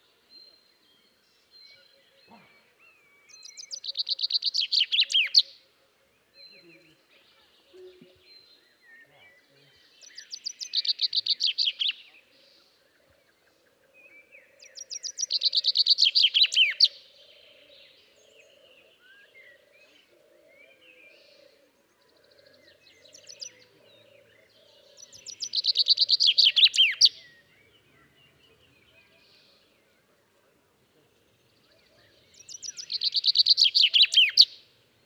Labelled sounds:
Common Chaffinch (Fringilla coelebs)
- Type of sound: song